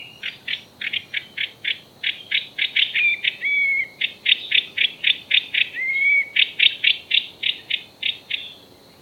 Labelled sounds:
Puff-throated Babbler (Pellorneum ruficeps)
- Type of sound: Part of nesting behaviour
- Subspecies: acrum
- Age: adult
- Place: Peninsular Malaysia (near Ipoh), Perak, Malaysia
- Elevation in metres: 100
- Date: 2023-02-09 08:00
- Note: I was at the Kledang Saiong Forest Reserve on 9th February 2023. As I was walking one of the trails, a babbler ran across in front of me. I stood still and waited, and then spotted it in the undergrowth, a Puff-throated Babbler (Pellorneum ruficeps). I soon recognised it was nest-building as it was collecting material. I remained where I was and was pleased the bird continued despite my presence (I was 4-5 meters away from the nest). I watched for 35 minutes and saw numerous nest building activities. Key observations include: 1. Only one bird was involved in the nest building, the presumed female. The partner, presumed male, was nearby and was calling continually – the classical territorial calls that are repeated for long periods. 2. The nest was located on the ground, in the undergrowth and leaf litter, adjacent to a tree and with a small slope at the back. It was built under two, large fallen leaves. 3. A wide range of material was chosen for the nest. This included leaf skeletons, dried leaves, fibre, and twigs/sticks. Initially material was selected at 5-6 meters from the nest, but once the bird became more comfortable with me, it collected material from 1-2 meters from the nest site. 4. The bird seemed very selective about nesting material. At times it would pick up an item and then discard it as not suitable (see image 3 of a large ‘fresh’ that was picked up but subsequently discarded). 5. The bird would make calls whenever it left the nest. I have not heard such calls made by Puff-throated Babbler before. The calls were short ‘chittering’ sounds with an occasional longer whistle. A call recording can be found here